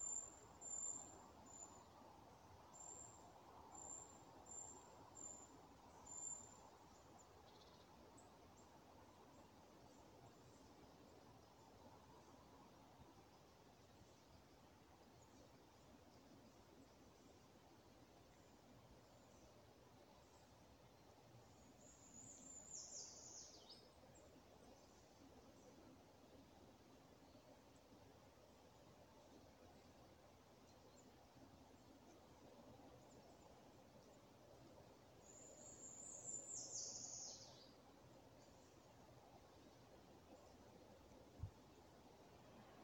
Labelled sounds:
Eurasian Treecreeper (Certhia familiaris)